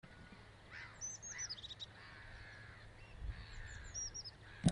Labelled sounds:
European Crested Tit (Lophophanes cristatus)
- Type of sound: call
- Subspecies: cristatus
- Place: Enudden, Svartö area, Kalmar län, Sweden
- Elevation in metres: 0
- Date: 2019-03-30 10:40